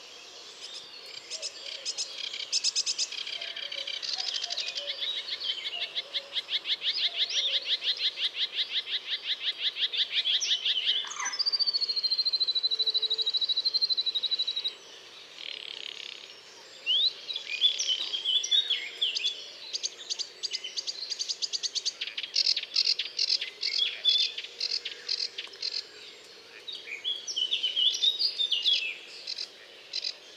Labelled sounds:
Sedge Warbler (Acrocephalus schoenobaenus)
- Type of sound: song
- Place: Bernissart, Hainaut, Wallonie, Belgium
- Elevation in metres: 20
- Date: 2021-05-20 07:52